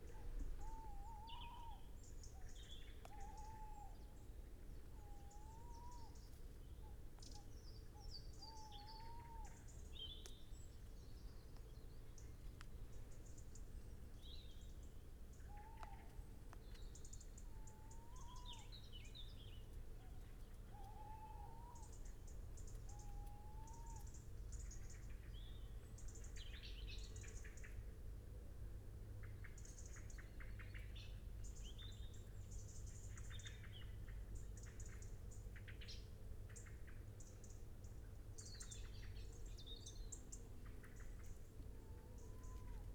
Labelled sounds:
Tawny Owl (Strix aluco)
- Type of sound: call
- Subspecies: aluco
- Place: Ryedale District, (near Helperthorpe), North Yorkshire, England, United Kingdom
- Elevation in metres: 90
- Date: 2020-09-10 07:01